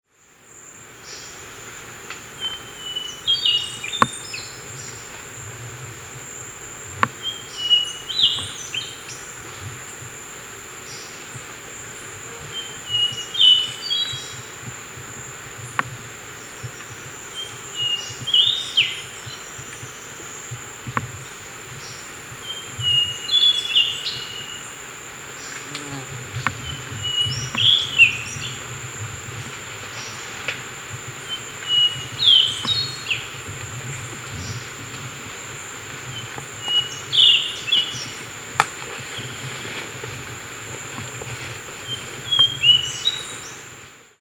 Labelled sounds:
Rufous-brown Solitaire (Cichlopsis leucogenys)
- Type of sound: song
- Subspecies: chubbi
- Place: Esmeraldas: 2.7 km SSE Alto Tambo, Ecuador
- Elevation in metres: 870
- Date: 1997-04-17 13:15